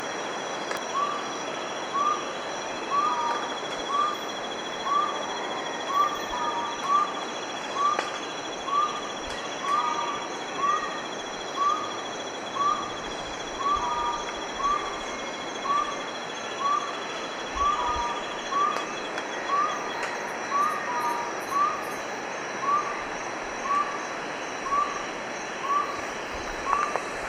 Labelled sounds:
Tody Motmot (Hylomanes momotula)
- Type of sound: song
- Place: Bijagua de Upala, Provincia de Alajuela, Costa Rica
- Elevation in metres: 500
- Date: 2019-03-11 07:00